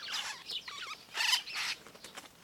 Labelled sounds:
Common Starling (Sturnus vulgaris)
- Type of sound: call
- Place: Gmina Krzemieniewo (near Bojanice), leszczyński, Wielkopolskie, Poland
- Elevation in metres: 100
- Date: 2022-08-22 14:15
- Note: Small orchard in a small village. Left recorder Zoom H5+Sennheiser MKE600. No edit